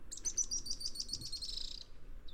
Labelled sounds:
Araucaria Tit-Spinetail (Leptasthenura setaria)
- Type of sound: song
- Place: Itatiaia National Park (near Itatiaia), Itamonte, Minas Gerais, Brazil
- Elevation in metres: 2000
- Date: 2018-07-07 07:30